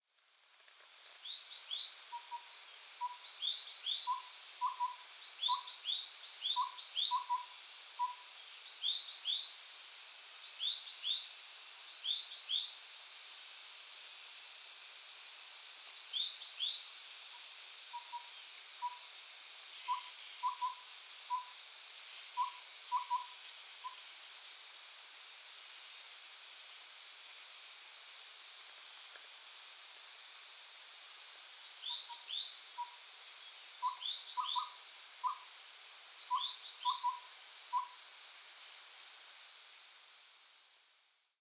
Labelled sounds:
Collared Owlet (Taenioptynx brodiei)
- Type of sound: song
- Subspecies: brodiei
- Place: Bach Ma National Park, Vietnam
- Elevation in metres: 1000
- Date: 2022-06-03 07:30